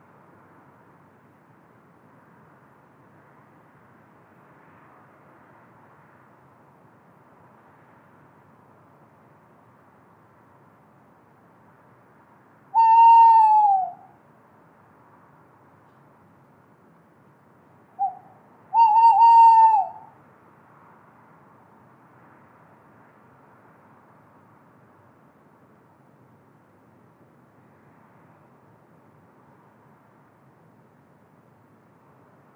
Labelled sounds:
Tawny Owl (Strix aluco)